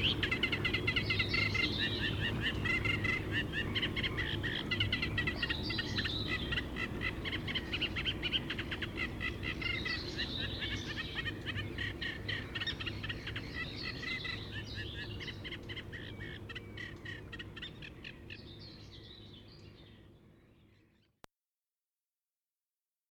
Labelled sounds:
Eurasian Reed Warbler (Acrocephalus scirpaceus)
- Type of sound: song